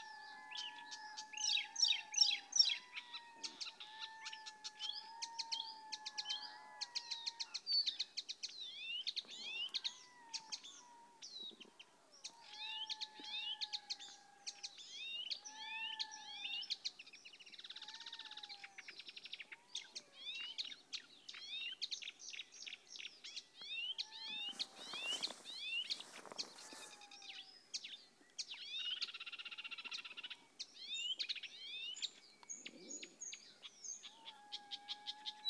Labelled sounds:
Blyth's Reed Warbler (Acrocephalus dumetorum)
- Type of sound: song